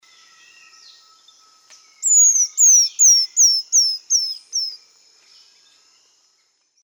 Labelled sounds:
White-eyed Stipplethroat (Epinecrophylla leucophthalma)
- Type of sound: song
- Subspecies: phaeonota
- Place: Parque Nacional da Amazônia, Brazil
- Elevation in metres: 50
- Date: 2000-09-08 06:46